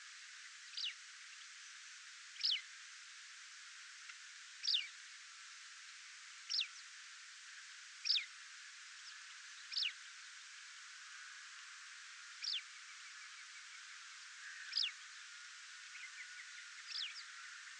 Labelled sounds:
Tawny Pipit (Anthus campestris)
- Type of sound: flight call
- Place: Albussac, Corrèze, Nouvelle-Aquitaine, France
- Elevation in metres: 500
- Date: 2021-08-26 07:20